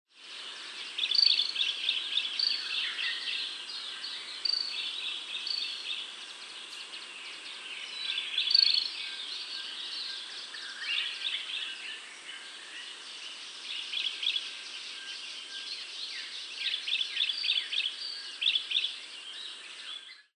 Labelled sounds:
Bar-throated Apalis (Apalis thoracica)
- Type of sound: song
- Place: Chowo forest, Nyika NP, Zambia
- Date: 2017-12-09 05:00
- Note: Duet with female rattle